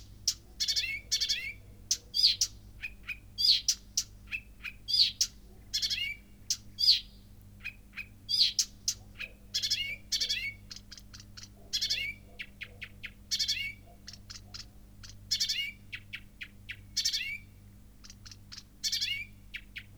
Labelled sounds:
Blyth's Reed Warbler (Acrocephalus dumetorum)